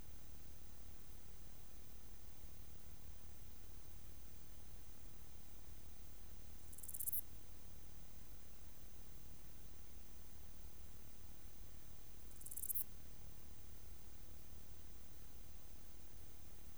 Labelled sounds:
Zapatero's Saddle Bush-cricket (Albarracinia zapaterii)
- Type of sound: calling song